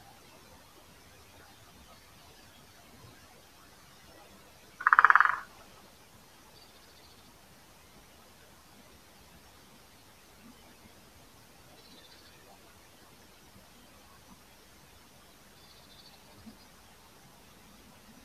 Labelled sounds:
Great Spotted Woodpecker (Dendrocopos major)
- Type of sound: drumming